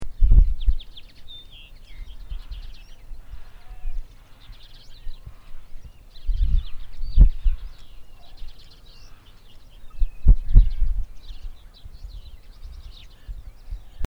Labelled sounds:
Common Linnet (Linaria cannabina)
- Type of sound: song
- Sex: male
- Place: Vanlop Rd End (near Scousburgh), Shetland Islands, Scotland, United Kingdom
- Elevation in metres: 60
- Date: 2020-05-31 19:30
- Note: Song from bird in garden